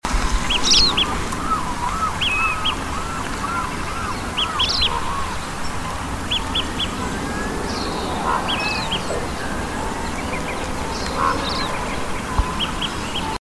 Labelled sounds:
Olive-sided Flycatcher (Contopus cooperi)
- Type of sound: call
- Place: Rocky Point Bird Observatory, Metchosin, Vancouver Island, BC, Canada
- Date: 2012-07-24 08:00